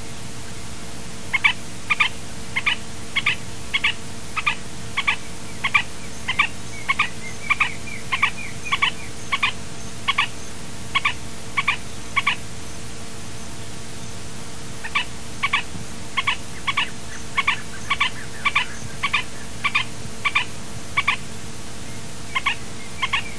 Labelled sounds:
Red-shouldered Spinetail (Synallaxis hellmayri)
- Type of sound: alarm call